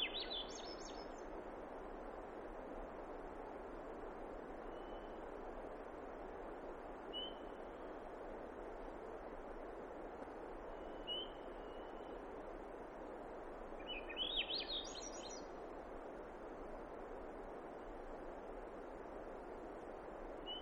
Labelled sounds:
Swainson's Thrush (Catharus ustulatus)
- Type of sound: song